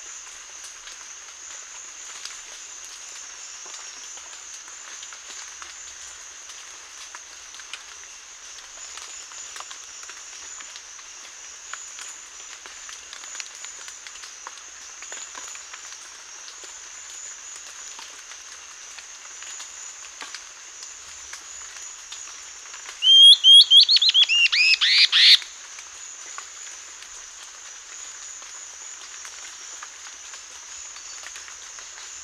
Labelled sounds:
Rufous-throated Antbird (Gymnopithys rufigula)
- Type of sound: song